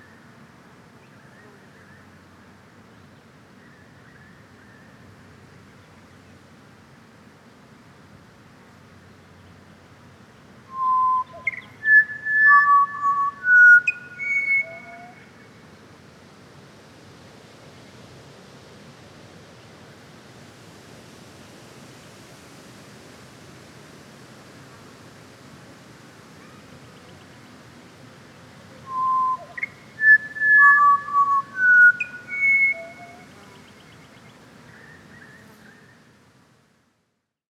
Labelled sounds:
Pied Butcherbird (Cracticus nigrogularis)